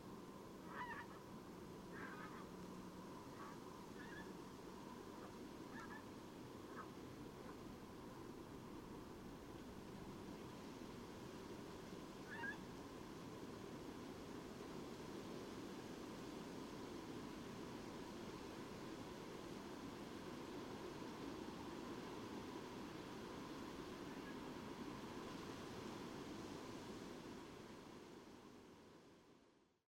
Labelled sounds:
Pink-footed Goose (Anser brachyrhynchus)
- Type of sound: nocturnal flight call